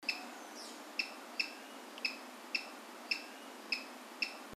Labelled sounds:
Pearly-vented Tody-Tyrant (Hemitriccus margaritaceiventer)
- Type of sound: call
- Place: Escola Agrotécnica FATA, rio Itacaiunas, Marabá, Pará, Brazil
- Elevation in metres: 130
- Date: 2014-08-27 07:30